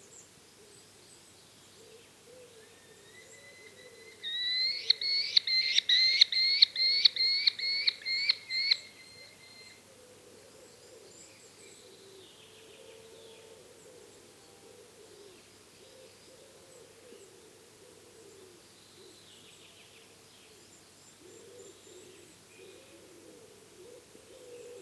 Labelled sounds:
Merlin (Falco columbarius)
- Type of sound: begging call